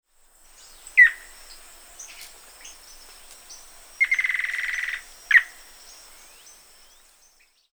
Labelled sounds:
Black-and-white Antbird (Myrmochanes hemileucus)
- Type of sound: canto
- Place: Ilhas de Jaci-Paraná, Brazil
- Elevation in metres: 0
- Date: 2018-07-28 16:00